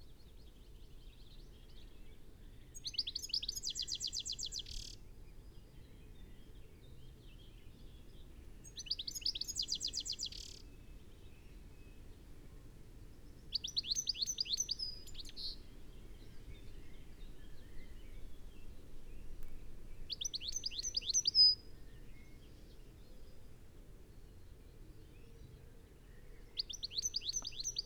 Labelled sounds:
European Goldfinch (Carduelis carduelis)